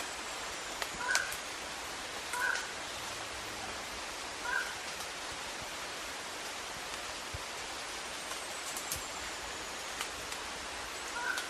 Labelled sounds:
Highland Tinamou (Nothocercus bonapartei)
- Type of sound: song